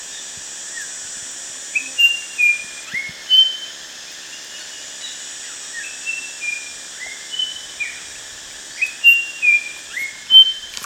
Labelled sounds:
White-browed Fantail (Rhipidura aureola)
- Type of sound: song
- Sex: male
- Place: Sabsadao Station, Thablan National Park, Thailand
- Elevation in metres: 300
- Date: 2022-03-08 16:00